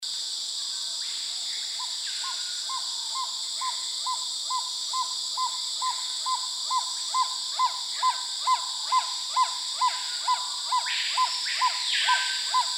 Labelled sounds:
Black-tailed Trogon (Trogon melanurus)
- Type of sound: song
- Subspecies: melanurus
- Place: Brazil Porto Grande, AP. Hotel Sonho Meu, Brazil
- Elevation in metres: 60
- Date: 2000-12-03 09:24